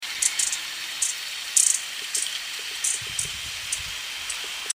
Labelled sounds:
Violet-headed Hummingbird (Klais guimeti)
- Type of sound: call
- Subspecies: guimeti
- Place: Henri Pittier NP, Aragua, Venezuela
- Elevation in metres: 1100
- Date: 2009-03-04